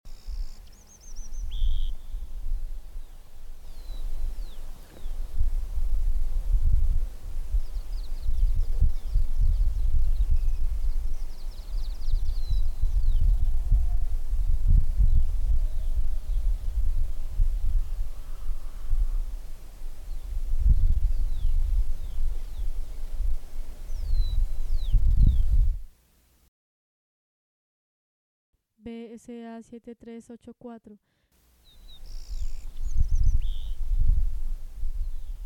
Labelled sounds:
Grass Wren (Cistothorus platensis)
- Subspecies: platensis